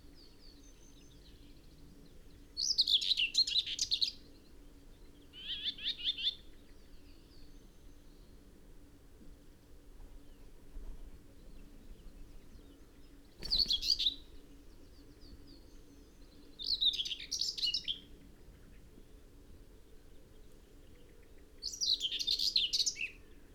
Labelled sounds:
Common Whitethroat (Curruca communis)
- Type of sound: song